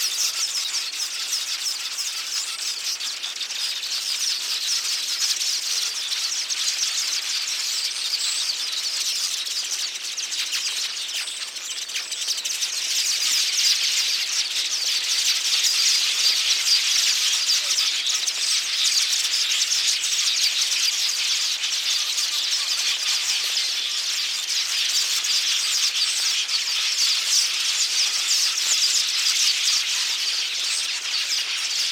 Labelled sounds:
Village Weaver (Ploceus cucullatus)